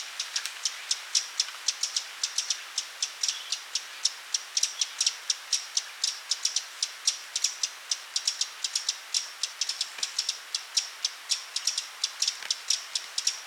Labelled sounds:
Plain Flowerpecker (Dicaeum minullum)
- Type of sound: alarm call